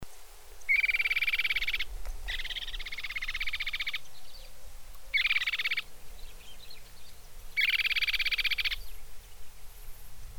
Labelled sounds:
Rusty-backed Antwren (Formicivora rufa)
- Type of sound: call
- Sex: female, male
- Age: adult
- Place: Palmeiras Cerrado, Brazil
- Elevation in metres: 1200
- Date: 2020-08-21 09:00
- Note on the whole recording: Male in the first take. Female in the second